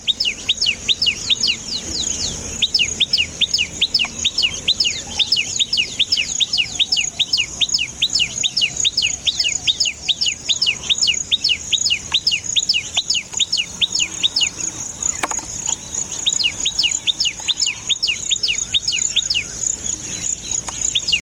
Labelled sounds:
Common Tailorbird (Orthotomus sutorius)
- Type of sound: song
- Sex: male
- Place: B1, Durgapur, Bardhaman, West Bengal, India
- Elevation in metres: 90
- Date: 2014-06-22 7:26